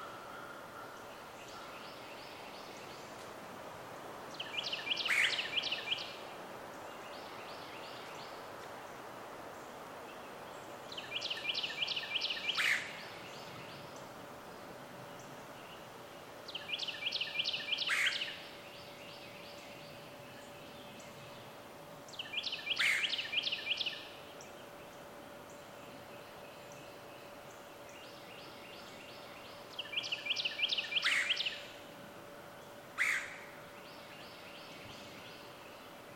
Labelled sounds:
Red-bellied Woodpecker (Melanerpes carolinus)
- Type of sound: call